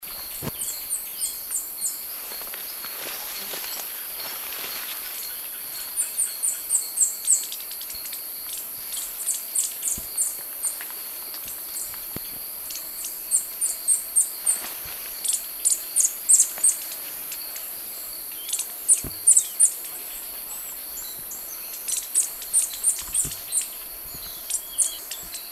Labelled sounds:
Grey-crowned Tetraka (Xanthomixis cinereiceps)
- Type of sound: call, song
- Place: Ranomafana National Park, Fianarantsoa, Madagascar
- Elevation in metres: 1100
- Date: 2013-12-23 10:00